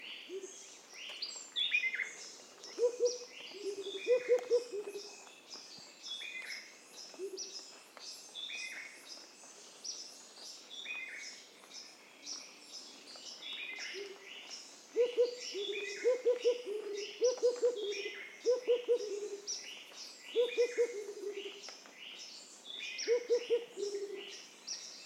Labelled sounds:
Rufous Motmot (Baryphthengus martii)
- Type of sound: song
- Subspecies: semirufus
- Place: Mindo, Cantón San Miguel de Los Bancos, Pichincha, Ecuador
- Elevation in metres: 1500
- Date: 2023-10-03 06:00
- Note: 3 ind